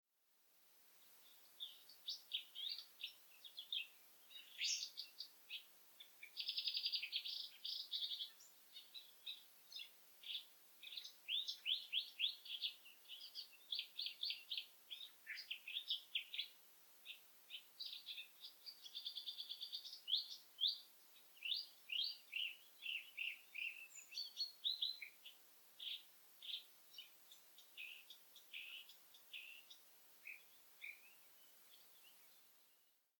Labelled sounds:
Marsh Warbler (Acrocephalus palustris)
- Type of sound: song
- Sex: male
- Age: adult
- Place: Nordvik, Bergen, Vestland, Norway
- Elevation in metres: 10
- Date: 2021-07-01 03:30